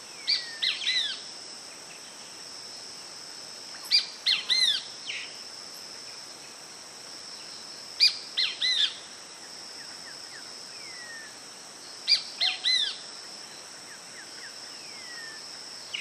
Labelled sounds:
Great Kiskadee (Pitangus sulphuratus)
- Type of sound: call